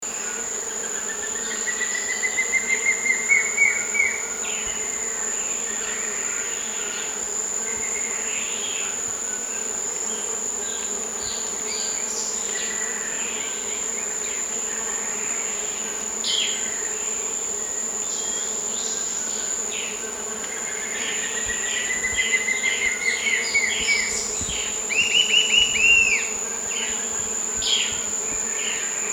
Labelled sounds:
Greyish Mourner (Rhytipterna simplex)
- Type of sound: call
- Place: Amajari, State of Roraima, Brazil
- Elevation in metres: 130
- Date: 2019-02-02 07:30